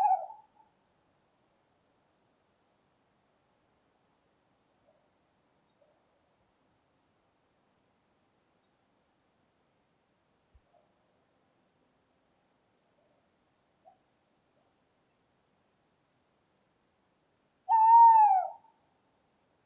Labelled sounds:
Tawny Owl (Strix aluco)